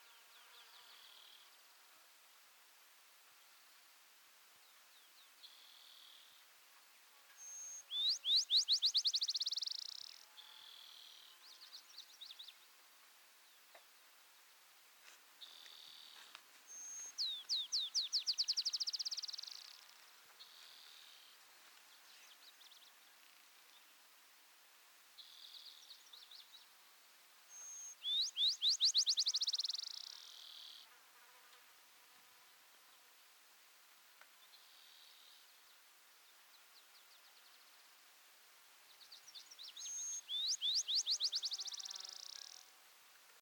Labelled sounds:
Black-chinned Sparrow (Spizella atrogularis)
- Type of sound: song